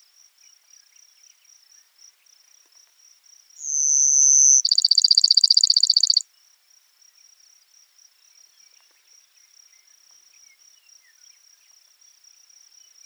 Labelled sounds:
Brewer's Sparrow (Spizella breweri)
- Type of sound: song